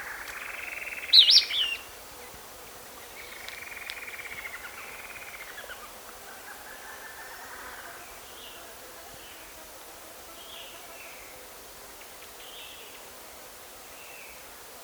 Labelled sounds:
Greenish Elaenia (Myiopagis viridicata)
- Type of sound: song